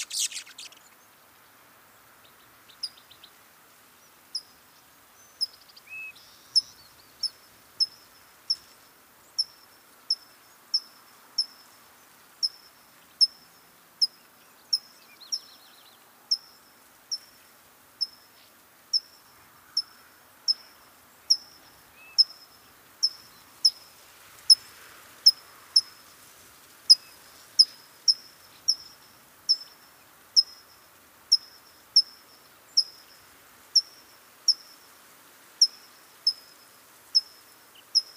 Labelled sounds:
California Towhee (Melozone crissalis)